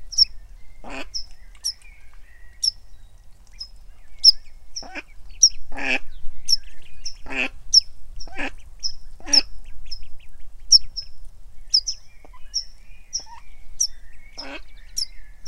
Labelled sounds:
Meadow Pipit (Anthus pratensis)
- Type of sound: alarm call